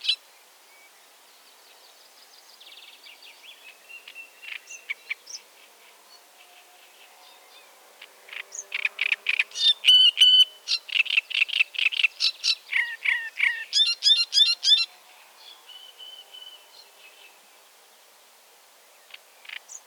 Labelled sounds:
Great Reed Warbler (Acrocephalus arundinaceus)
- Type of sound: song